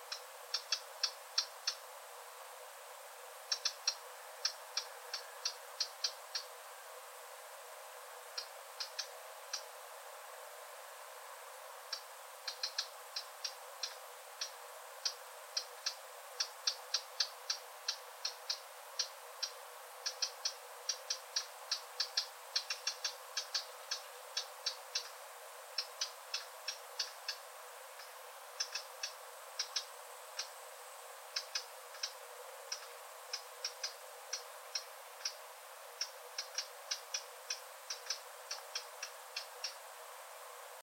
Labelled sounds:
Eurasian Blackcap (Sylvia atricapilla)
- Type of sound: alarm call